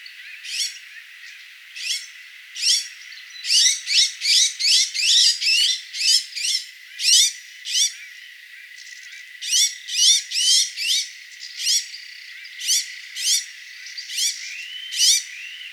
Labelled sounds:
Iberian Magpie (Cyanopica cooki)
- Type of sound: call
- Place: Alvor (near Portimão), Portimão, Faro, Portugal
- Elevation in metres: 50
- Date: 2019-06-29 06:00